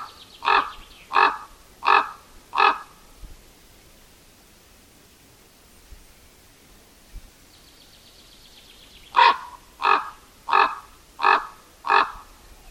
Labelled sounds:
Northern Raven (Corvus corax)
- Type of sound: call